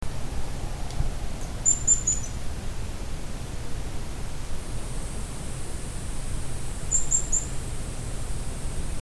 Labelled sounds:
Chestnut Piculet (Picumnus cinnamomeus)
- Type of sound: song
- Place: Mecocal, Zulia, Venezuela
- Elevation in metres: 50
- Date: 2009-12-22 17:20